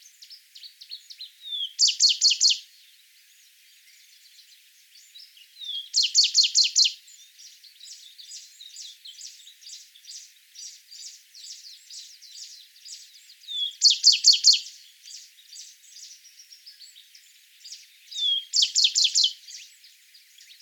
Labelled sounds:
Cinnamon Bracken Warbler (Bradypterus cinnamomeus)
- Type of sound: song
- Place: Morungole Forest Reserve, Kaabong District, Northern Region, Uganda
- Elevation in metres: 2500
- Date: 2016-08-02 07:35